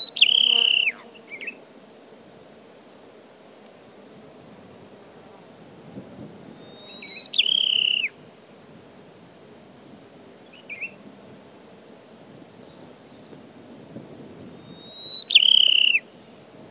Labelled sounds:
African Rock Pipit (Anthus crenatus)
- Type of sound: song